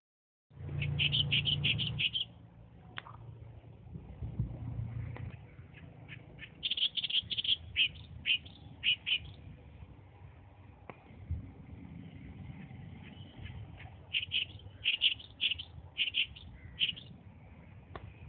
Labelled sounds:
Clamorous Reed Warbler (Acrocephalus stentoreus)
- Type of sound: song
- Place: Chennai, Kanchipuram, Tamil Nadu, India
- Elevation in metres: 0
- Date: 2017-03-04 17:30